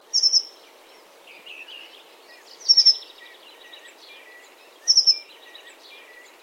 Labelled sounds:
Dunnock (Prunella modularis)
- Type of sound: call
- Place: Utö, Parainen, Varsinais-Suomi, Finland
- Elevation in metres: 0
- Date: 2008-09-20 07:00